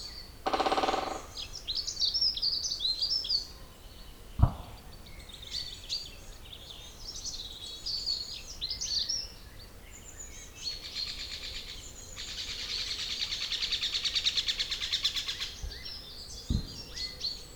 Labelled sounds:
Great Spotted Woodpecker (Dendrocopos major)